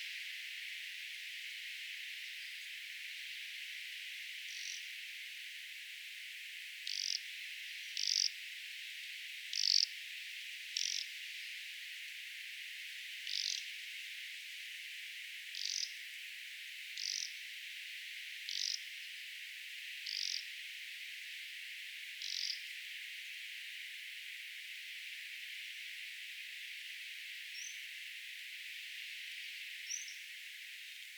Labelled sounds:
Taiga Flycatcher (Ficedula albicilla)
- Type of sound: call